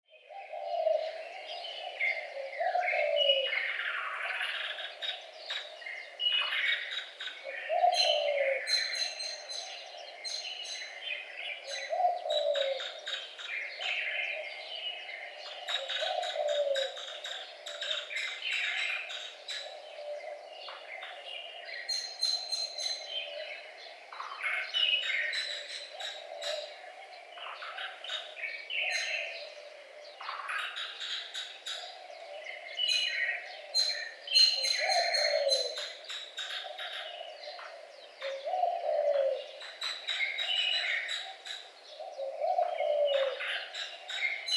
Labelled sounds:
Chinese Blackbird (Turdus mandarinus)
- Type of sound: call
- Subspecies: mandarinus
- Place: Tianlin Community, Shanghai, China
- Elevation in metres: 10
- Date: 2022-04-13 05:30